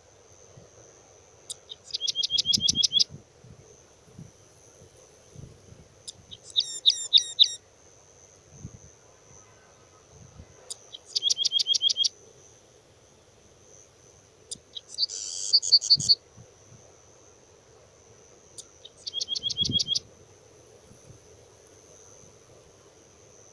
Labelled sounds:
Grass Wren (Cistothorus platensis)
- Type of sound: song